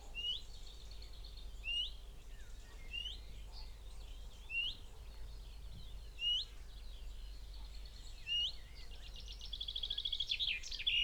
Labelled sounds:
Willow Warbler (Phylloscopus trochilus)